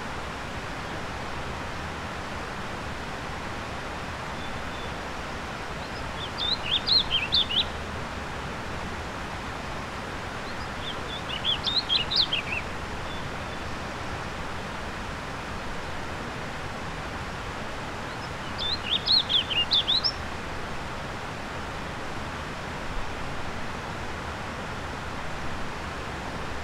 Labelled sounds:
Warbling Vireo (Vireo gilvus)
- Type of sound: song